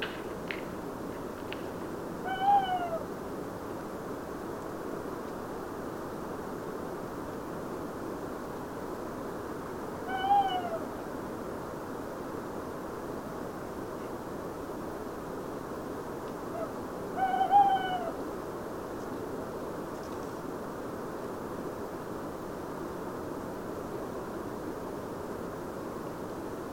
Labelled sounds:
Tawny Owl (Strix aluco)
- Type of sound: song